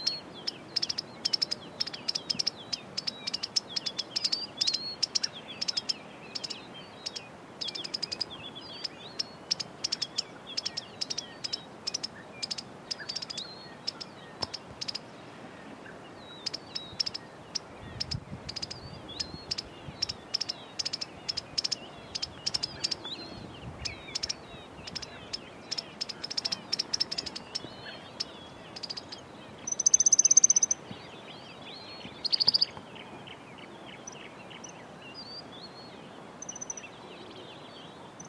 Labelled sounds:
African Firefinch (Lagonosticta rubricata)